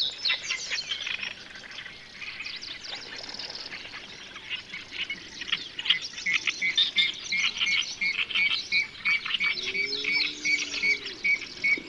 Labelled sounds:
Brown-cheeked Rail (Rallus indicus)
- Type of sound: song